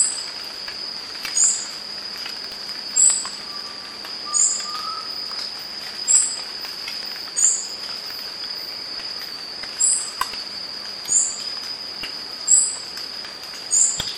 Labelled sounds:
Flame-crested Tanager (Loriotus cristatus)
- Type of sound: call